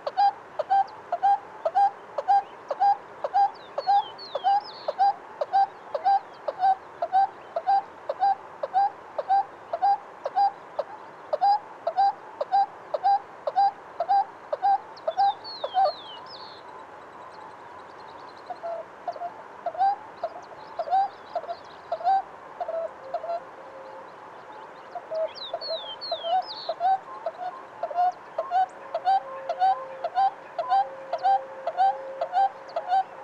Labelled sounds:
Grey-breasted Seedsnipe (Thinocorus orbignyianus)